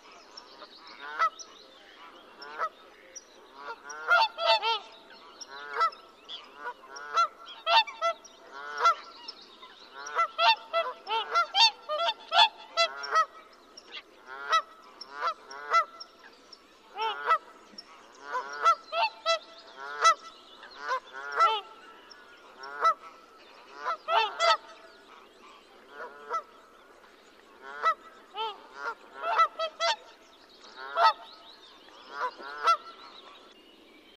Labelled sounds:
Canada Goose (Branta canadensis)
- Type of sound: call